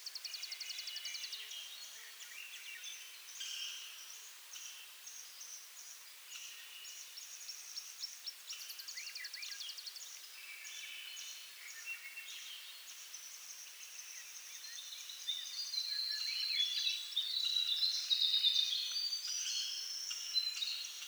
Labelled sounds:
Winter Wren (Troglodytes hiemalis)
- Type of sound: song